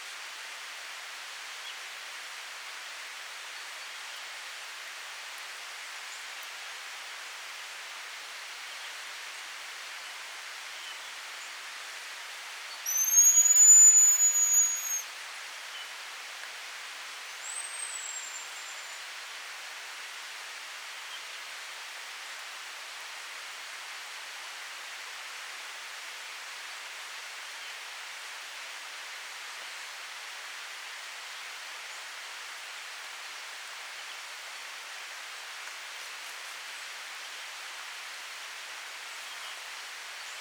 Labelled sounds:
Barred Fruiteater (Pipreola arcuata)